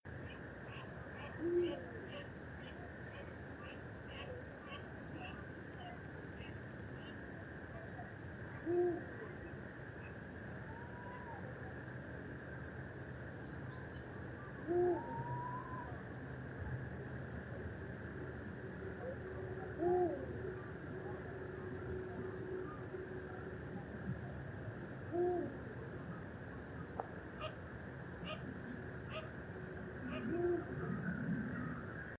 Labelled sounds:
Eurasian Eagle-Owl (Bubo bubo)
- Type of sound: song
- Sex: male
- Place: De Zoom - Kalmthoutse Heide (near Essen), Antwerpen, Vlaanderen, Belgium
- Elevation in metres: 20
- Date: 2020-03-18 00:00